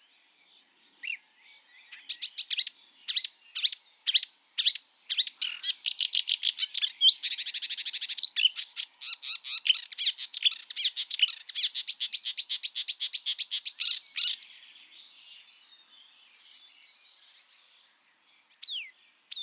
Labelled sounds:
Marsh Warbler (Acrocephalus palustris)
- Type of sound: song